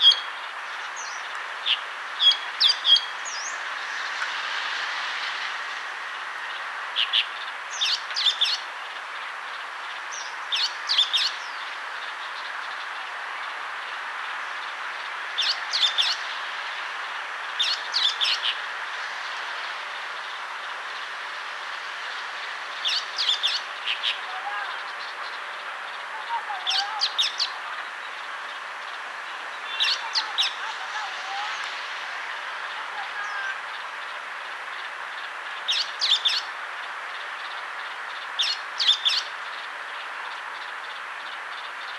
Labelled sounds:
Black Bulbul (Hypsipetes leucocephalus)
- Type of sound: song